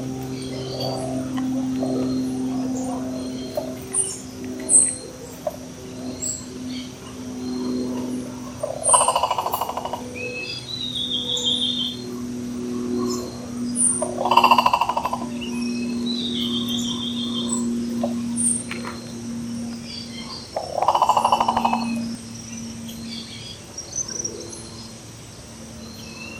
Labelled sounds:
Green Ibis (Mesembrinibis cayennensis)
- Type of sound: song